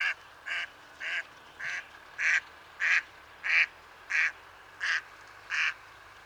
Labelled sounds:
Mexican Duck (Anas diazi)
- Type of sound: flight call
- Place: Toluca de Lerdo, Toluca, Estado de México, Mexico
- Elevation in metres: 2700
- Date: 2022-01-15 09:00